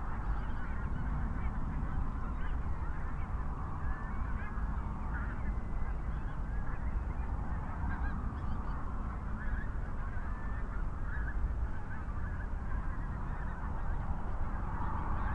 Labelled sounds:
Pink-footed Goose (Anser brachyrhynchus)